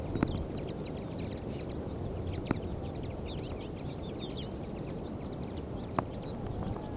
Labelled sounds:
Common Linnet (Linaria cannabina)
- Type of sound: flight call
- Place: Lège-Cap-Ferret, Gironde, Nouvelle-Aquitaine, France
- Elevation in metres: 10
- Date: 2020-10-10 13:33
- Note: In active migration